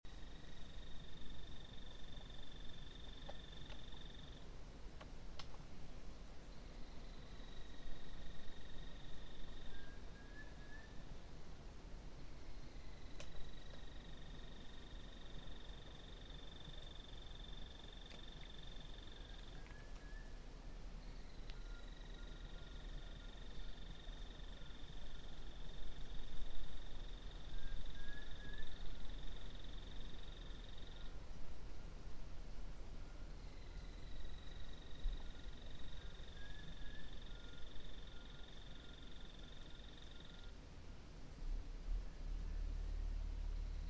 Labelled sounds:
Trilling Tapaculo (Scytalopus parvirostris)
- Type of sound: scold
- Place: Bosque Siberia, Santa Cruz, Bolivia
- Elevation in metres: 2600
- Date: 2016-09-09 14:30
- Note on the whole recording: Somewhat distant bird, drowned out (to some extent) by pesky Grallaria and some traffic noise